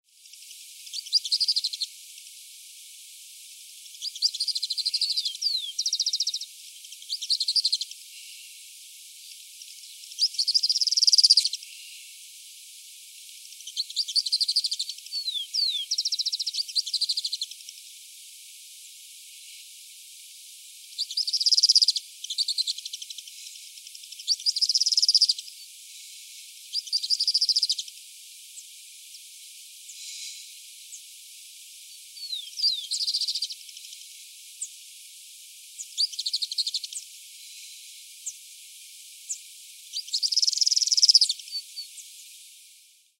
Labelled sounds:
Cordoba Cinclodes (Cinclodes comechingonus)
- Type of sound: song
- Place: El Condor, Punilla, Córdoba, Argentina
- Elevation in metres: 1800
- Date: 2019-09-20 16:00